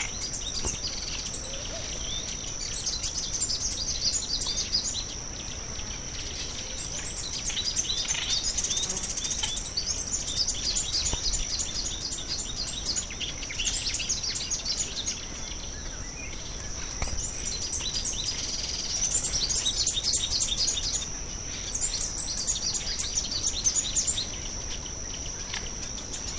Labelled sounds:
Olive-bellied Sunbird (Cinnyris chloropygius)
- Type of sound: song